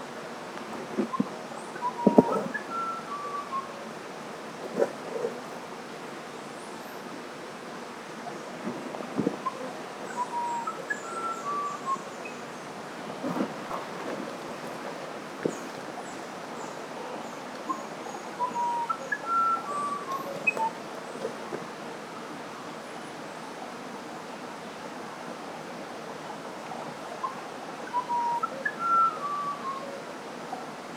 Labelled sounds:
Musician Wren (Cyphorhinus arada)